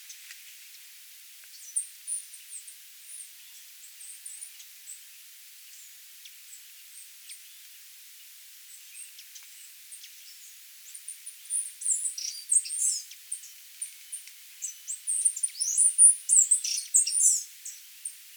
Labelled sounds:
Green-striped Brushfinch (Arremon virenticeps)
- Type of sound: song
- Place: Parque las maravillas, Ciudad de México, Mexico
- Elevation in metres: 3000
- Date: 2020-09-05 08:00